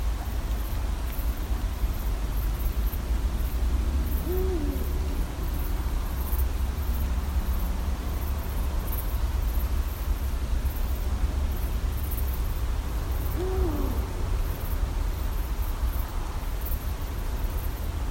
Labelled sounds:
Eurasian Eagle-Owl (Bubo bubo)
- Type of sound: call
- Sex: male
- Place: Horní Bezděkov, Kladno, Středočeský kraj, Czech Republic
- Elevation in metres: 420
- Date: 2017-09-26 19:30